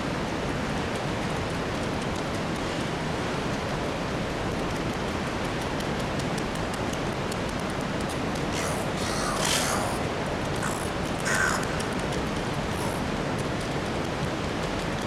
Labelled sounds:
Oilbird (Steatornis caripensis)